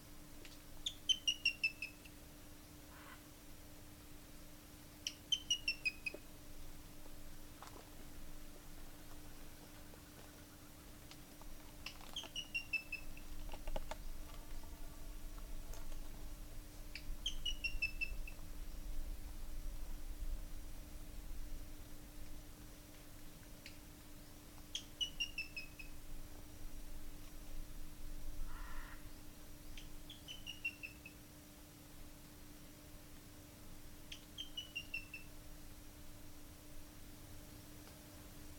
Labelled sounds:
Pearly-vented Tody-Tyrant (Hemitriccus margaritaceiventer)